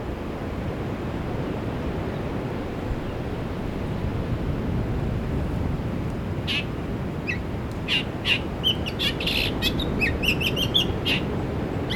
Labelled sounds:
Cook Reed Warbler (Acrocephalus kerearako)
- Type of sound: song
- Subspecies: kerearako
- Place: Gravel Quarry, Mangaia, Puna Tavaenga, Cook Islands, New Zealand
- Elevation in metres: 20
- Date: 2017-03-13 09:00